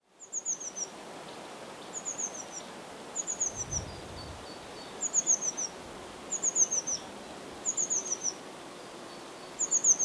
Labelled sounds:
Eurasian Blue Tit (Cyanistes caeruleus)
- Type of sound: call
- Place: Hoya de Huesca/Plana de Uesca (near Agüero), Huesca, Aragón, Spain
- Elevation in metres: 650
- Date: 2021-04-07 15:00